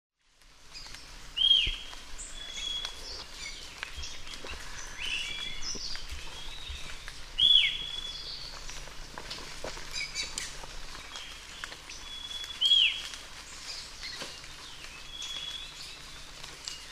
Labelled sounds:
Black-throated Shrike-Tanager (Lanio aurantius)
- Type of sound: call
- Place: PN Tikal, Petén, Guatemala
- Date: 2024-02-19 06:00